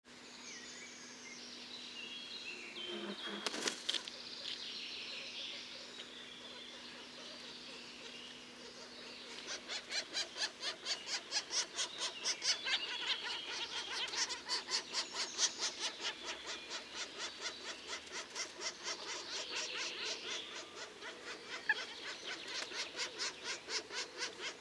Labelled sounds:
Black Woodpecker (Dryocopus martius)
- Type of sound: begging call
- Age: juvenile
- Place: Hulta hage, Tiveden Västergötland, Sweden
- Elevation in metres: 160
- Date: 2014-05-17 00:00
- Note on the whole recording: Recorded with equipment parked at the nest